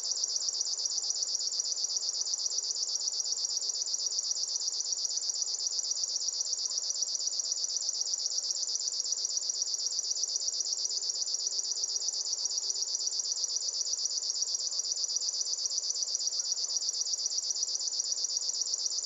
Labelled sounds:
River Warbler (Locustella fluviatilis)
- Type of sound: song